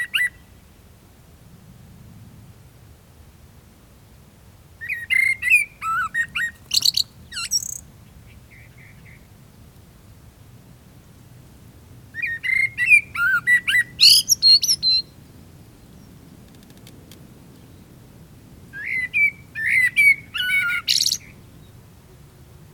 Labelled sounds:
Common Blackbird (Turdus merula)
- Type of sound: song